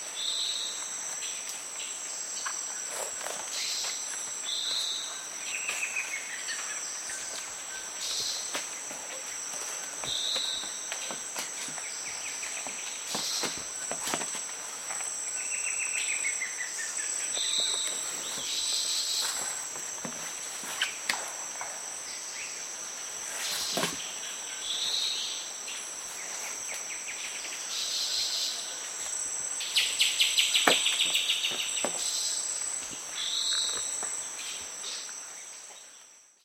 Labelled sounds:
Golden-sided Euphonia (Euphonia cayennensis)
- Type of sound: song